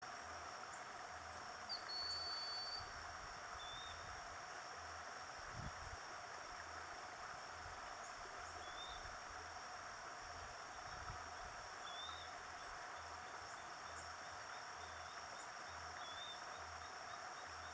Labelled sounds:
Broad-winged Hawk (Buteo platypterus)
- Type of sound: call
- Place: Libano, Tolima, Colombia
- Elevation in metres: 1800
- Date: 2013-12-12 15:30